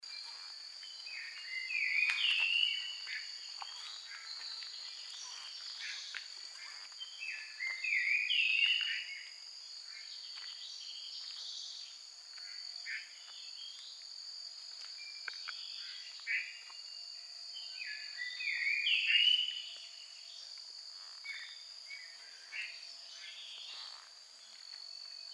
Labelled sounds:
Nava's Wren (Hylorchilus navai)
- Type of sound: song
- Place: Reserva de la Biosfera Selva el Ocote, Chiapas, Mexico
- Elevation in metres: 800
- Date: 2015-03-20 08:11